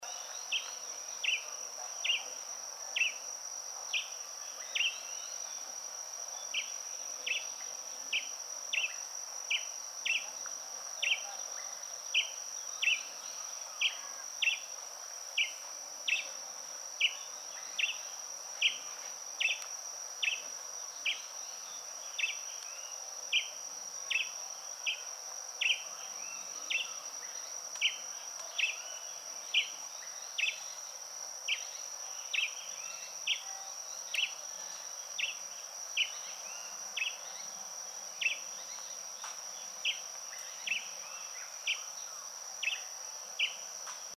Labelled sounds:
Ruby-crowned Tanager (Tachyphonus coronatus)
- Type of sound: song
- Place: Parque Estadual Intervales, SP, Brazil
- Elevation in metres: 850
- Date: 2011-02-13 18:30